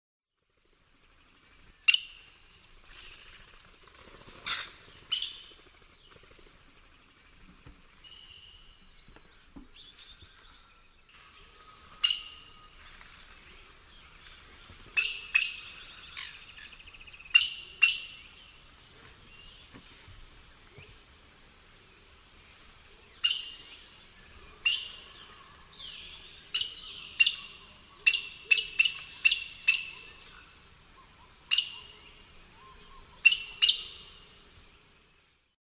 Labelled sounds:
Many-banded Aracari (Pteroglossus pluricinctus)
- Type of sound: call
- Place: Sucumbíos: 'Sacha Lodge', n bank Río Napo, Ecuador
- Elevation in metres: 220